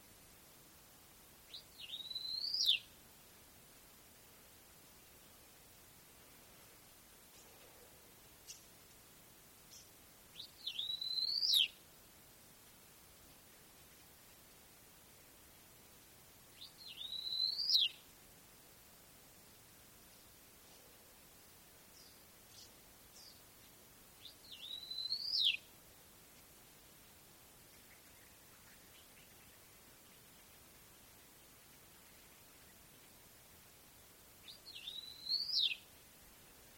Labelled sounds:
Sunda Bush Warbler (Horornis vulcanius)
- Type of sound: song
- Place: Mount Kerinci, West Sumatra, Sumatra, Indonesia
- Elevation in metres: 2100
- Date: 2015-02-25 15:30